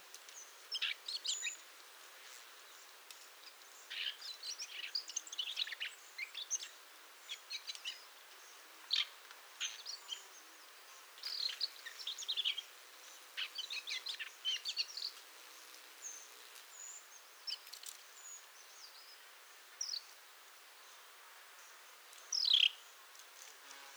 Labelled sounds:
House Wren (Troglodytes aedon)